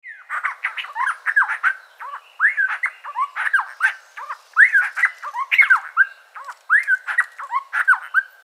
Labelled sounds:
Rufous-backed Wren (Campylorhynchus capistratus)
- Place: Santa Rosa National Park ~300, Costa Rica
- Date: 2006-05-01